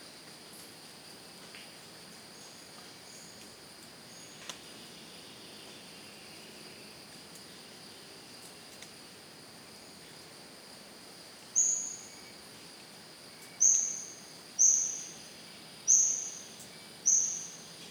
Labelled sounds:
Rufous Fantail (Rhipidura rufifrons)